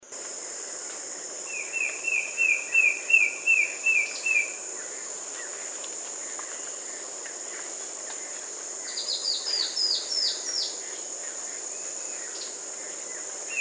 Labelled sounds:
Black-headed Antbird (Percnostola rufifrons)
- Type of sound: song
- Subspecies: minor
- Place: São Gabriel da Cachoeira, Amazonas, Brazil
- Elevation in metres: 70
- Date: 2004-08-08 10:54
- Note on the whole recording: left bank of rio Negro - tall campinarana forest